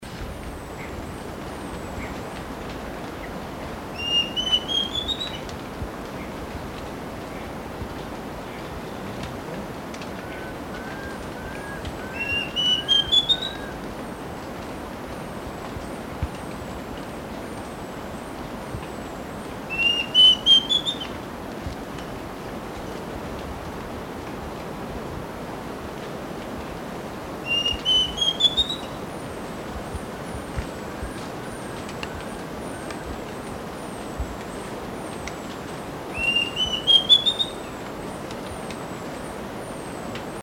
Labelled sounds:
Northern Chestnut-tailed Antbird (Sciaphylax castanea)
- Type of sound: song
- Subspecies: castanea
- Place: Zamora-Chinchipe: above 'Cabañas Yankuam' 2 km S Las Orchideas, Nangaritza Valley, Ecuador
- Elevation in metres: 1050
- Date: 2008-02-12 10:38